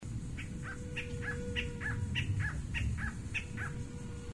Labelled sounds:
Jet Antbird (Cercomacra nigricans)
- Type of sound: song
- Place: Bellavista Reserve, Victoria, Caldas, Colombia
- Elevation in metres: 360
- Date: 2011-07-28 13:00